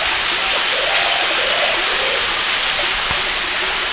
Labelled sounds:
Green Imperial Pigeon (Ducula aenea)
- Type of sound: call
- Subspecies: paulina
- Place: North Taliabu, Kepulauan Sula, North Maluku, Indonesia
- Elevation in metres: 300
- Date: 2013-12-13 13:00
- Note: Moderate noise removal